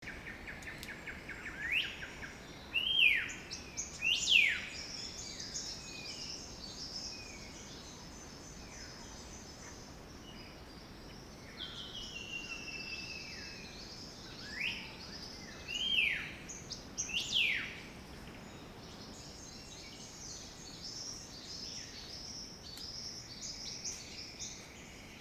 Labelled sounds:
Black-faced Monarch (Monarcha melanopsis)
- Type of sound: song
- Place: Lamington National Park (near O'reilly), Queensland, Australia
- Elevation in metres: 900
- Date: 2011-10-22 08:00